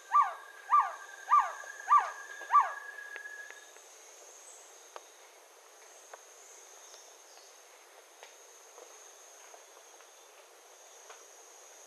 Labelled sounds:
Choco Trogon (Trogon comptus)